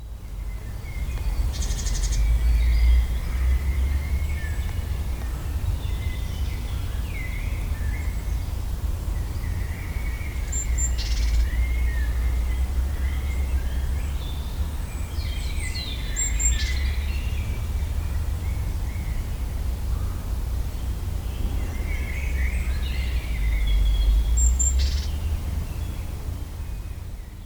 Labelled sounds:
Great Tit (Parus major)
- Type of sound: call
- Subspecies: major
- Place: Les Marais, Crozet, Ain, France
- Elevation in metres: 480
- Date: 2013-04-16 15:45